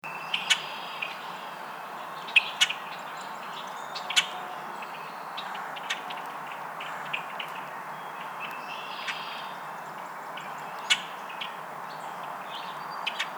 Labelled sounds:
Common Grackle (Quiscalus quiscula)
- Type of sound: call
- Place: Crabtree Nature Center, Barrington, Cook County, Illinois, United States
- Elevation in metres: 260
- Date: 2017-03-18 10:33